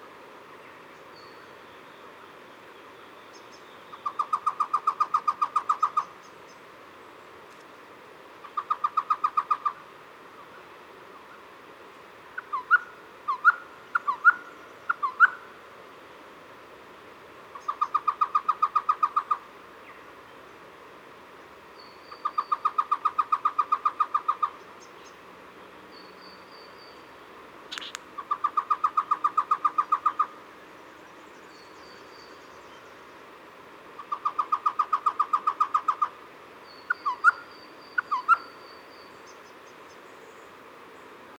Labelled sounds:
Yellow-throated Honeyeater (Nesoptilotis flavicollis)